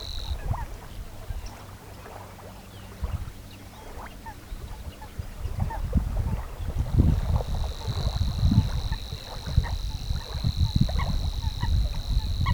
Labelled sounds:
Savi's Warbler (Locustella luscinioides)
- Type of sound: song